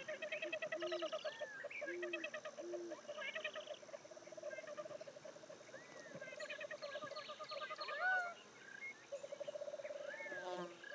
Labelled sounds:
Lesser Nighthawk (Chordeiles acutipennis)